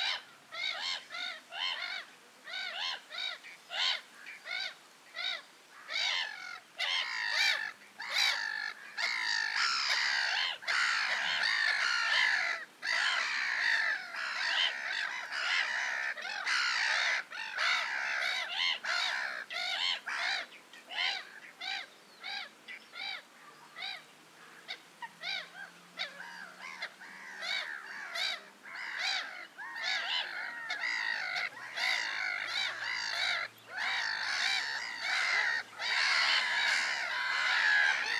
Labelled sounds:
Black-headed Gull (Chroicocephalus ridibundus)